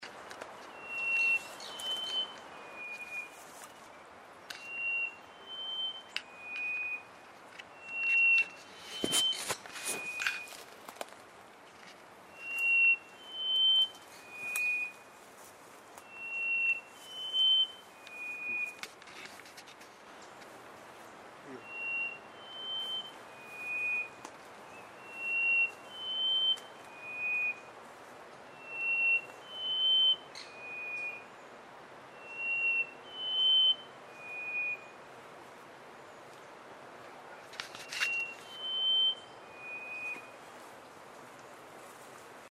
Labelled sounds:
Chestnut-breasted Wren (Cyphorhinus thoracicus)
- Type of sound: song
- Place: PNN Tatamá DMI Planes de San Rafael, Colombia
- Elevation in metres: 2100
- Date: 2019-11-03 11:28